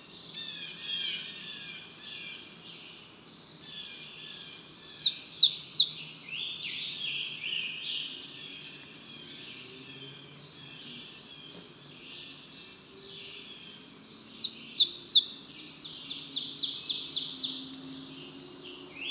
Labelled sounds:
Black-throated Blue Warbler (Setophaga caerulescens)
- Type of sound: song